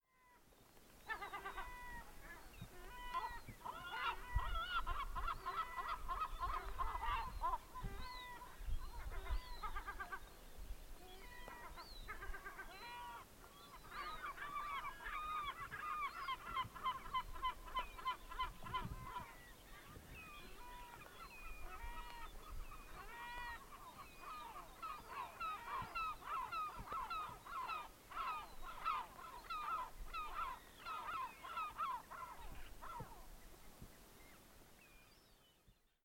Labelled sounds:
Vega Gull (Larus vegae)
- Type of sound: call
- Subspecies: mongolicus
- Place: Bat-Ulzii, Övörkhangai, Mongolia
- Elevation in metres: 2500
- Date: 2019-07-18 19:30